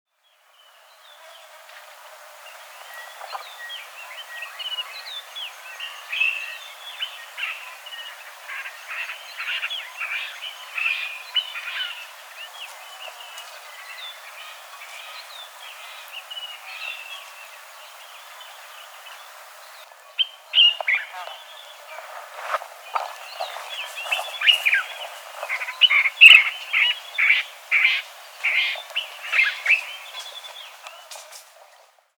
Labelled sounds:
Scaly Spurfowl (Pternistis squamatus)
- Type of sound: call
- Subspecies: schuetti
- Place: Gembe Foothills, Kenya
- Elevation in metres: 1445
- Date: 2017-03-26 14:50
- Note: Quiet repetition at first of distant birds in thick hillside scrub and ravine thicket. The second repetition at 0:25 is louder